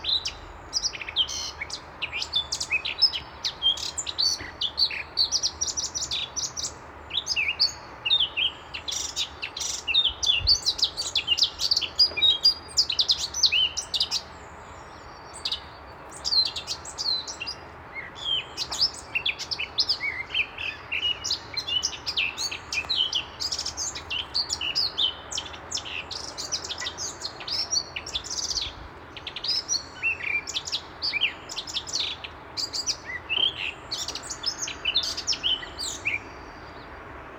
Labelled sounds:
Eurasian Blackcap (Sylvia atricapilla)
- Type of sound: song